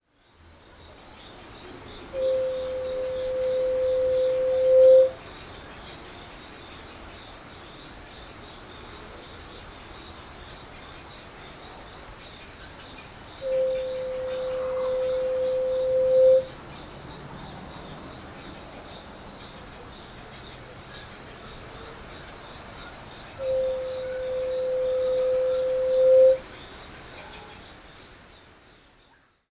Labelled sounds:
Buff-spotted Flufftail (Sarothrura elegans)
- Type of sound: song
- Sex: male
- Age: adult
- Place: Port Alfred, Eastern Cape, South Africa
- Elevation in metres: 0
- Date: 2022-10-22 17:50
- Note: Calling from a tangled thicket in a suburban garden, with urban noises in the background